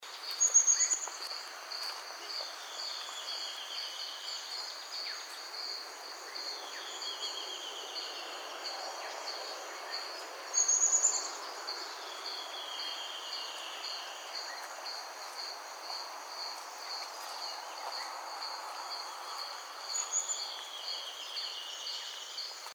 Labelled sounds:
Green Jery (Neomixis viridis)
- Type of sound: song
- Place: Vohiparara trail, Ranomafana NP, Fianarantsoa Prov., Madagascar
- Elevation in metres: 1200
- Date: 2007-11-22 07:30